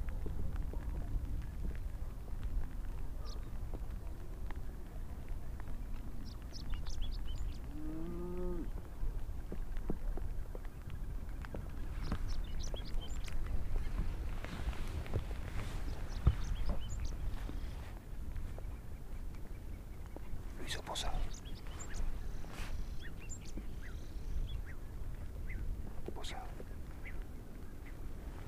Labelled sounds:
Hellmayr's Pipit (Anthus hellmayri)
- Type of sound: song